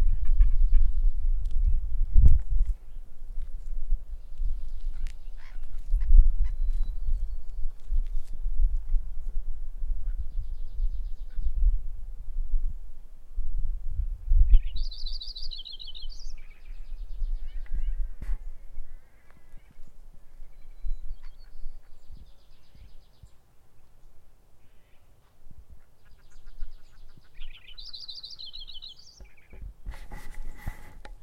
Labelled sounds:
Lincoln's Sparrow (Melospiza lincolnii)
- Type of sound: song